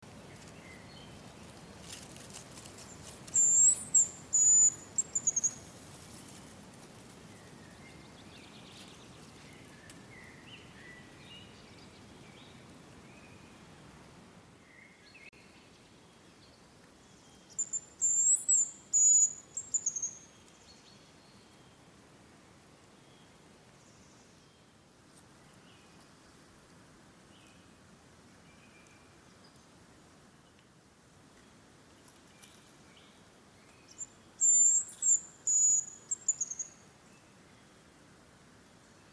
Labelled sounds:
Hazel Grouse (Tetrastes bonasia)
- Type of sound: song
- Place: Naliboki State Landscape, Belarus
- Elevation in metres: 170
- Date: 2013-05-06 06:30